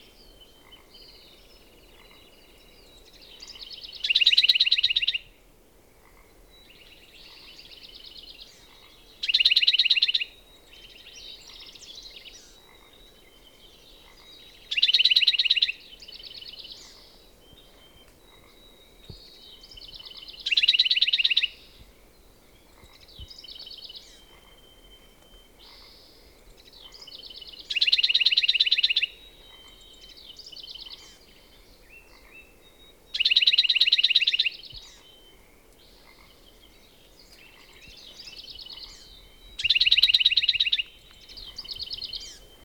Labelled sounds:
Oak Titmouse (Baeolophus inornatus)